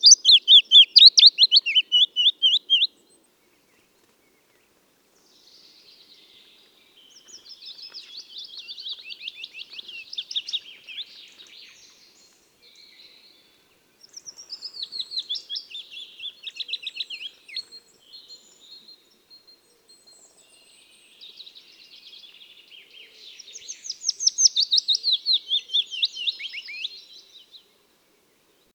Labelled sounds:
Willow Warbler (Phylloscopus trochilus)
- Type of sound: song